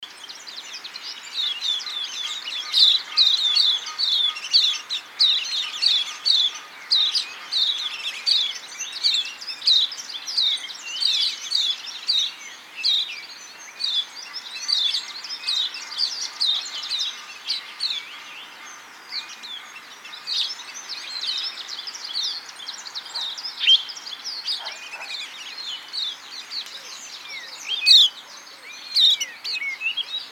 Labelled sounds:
Cape White-eye (Zosterops virens)
- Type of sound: call
- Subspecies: virens
- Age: adult
- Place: Kirstenbosch Botanical Garden, Cape Town, Western Cape, South Africa
- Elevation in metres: 130
- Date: 2019-10-17 07:21